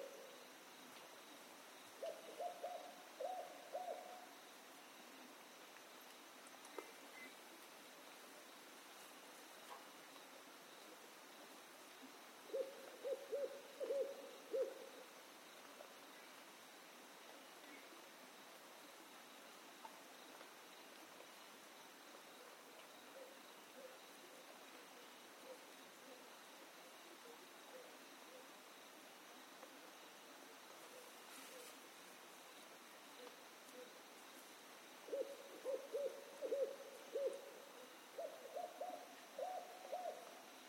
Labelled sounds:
Fulvous Owl (Strix fulvescens)